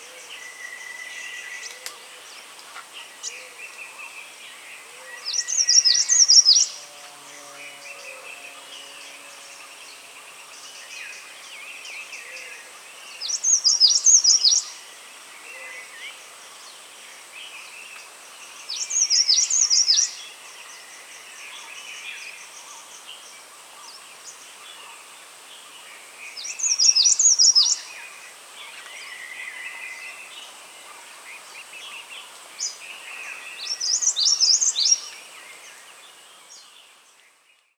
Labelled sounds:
Davison's Leaf Warbler (Phylloscopus intensior)
- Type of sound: song